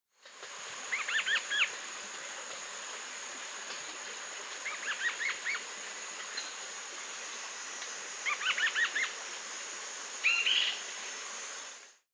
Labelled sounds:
Chestnut-rumped Babbler (Stachyris maculata)